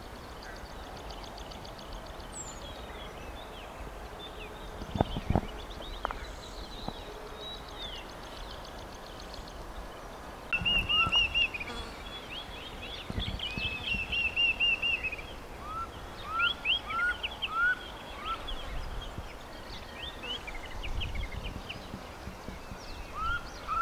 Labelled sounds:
Common Scimitarbill (Rhinopomastus cyanomelas)
- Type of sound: call